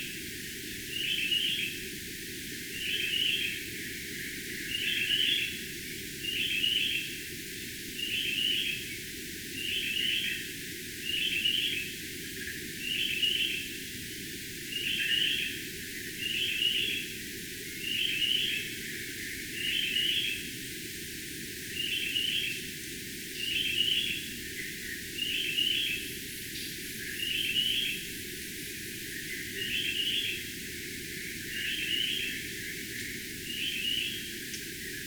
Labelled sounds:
Dapple-throat (Arcanator orostruthus)
- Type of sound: song